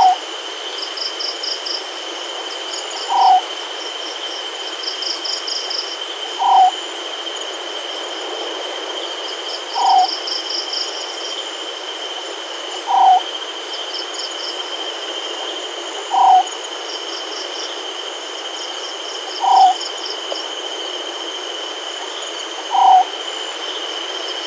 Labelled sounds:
Oriental Scops Owl (Otus sunia)
- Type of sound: song